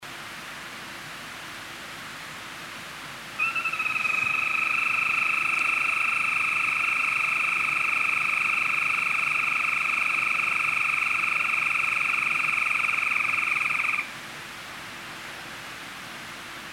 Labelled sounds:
Spillmann's Tapaculo (Scytalopus spillmanni)
- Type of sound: song
- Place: Antioquia: below Méjico, Colombia
- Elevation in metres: 2450
- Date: 2004-08-20 13:00
- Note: Tape ref. A 575-579